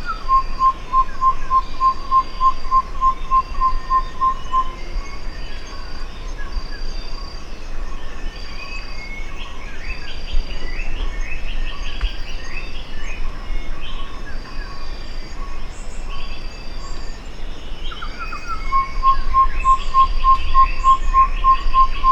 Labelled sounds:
Black-throated Babbler (Stachyris nigricollis)
- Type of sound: song